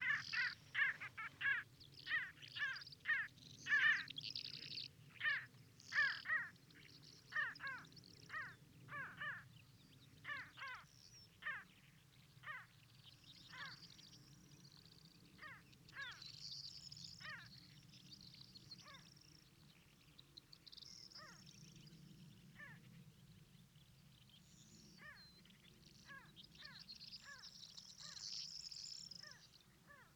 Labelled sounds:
Pin-tailed Sandgrouse (Pterocles alchata)
- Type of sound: call, flight call
- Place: Vega de Toledo (near San Martín de Montalbán), Toledo, Castilla-La Mancha, Spain
- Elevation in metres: 650
- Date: 2022-03-13 18:30